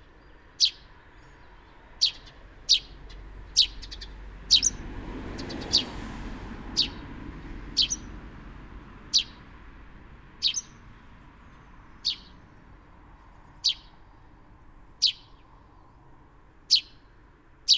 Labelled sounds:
Eurasian Tree Sparrow (Passer montanus)
- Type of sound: call